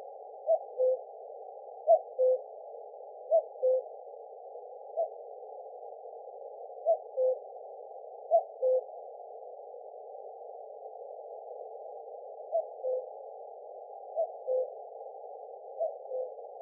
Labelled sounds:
Common Cuckoo (Cuculus canorus)
- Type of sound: song